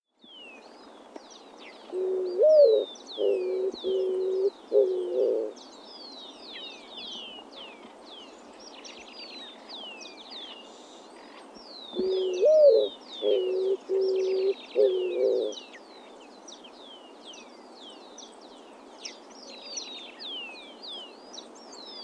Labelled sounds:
Eared Dove (Zenaida auriculata)
- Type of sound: song
- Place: Lomas de Lachay, Lima, Peru
- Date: 2008-07-23 09:00
- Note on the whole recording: ID certainty 100%. (Archiv. tape 531 side A track 50 seq. A)